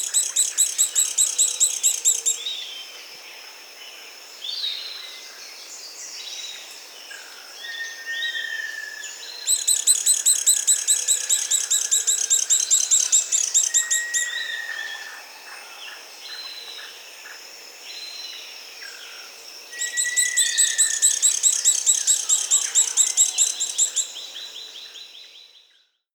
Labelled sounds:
Shining-green Hummingbird (Chrysuronia goudoti)
- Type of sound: song